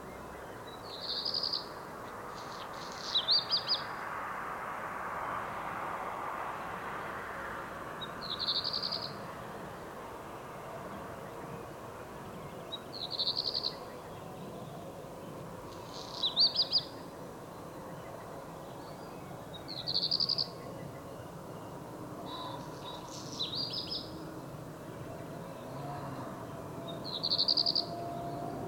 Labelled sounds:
Black Redstart (Phoenicurus ochruros)
- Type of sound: song
- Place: Coudray, Mayenne, Pays de la Loire, France
- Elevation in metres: 70
- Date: 2022-04-17 07:30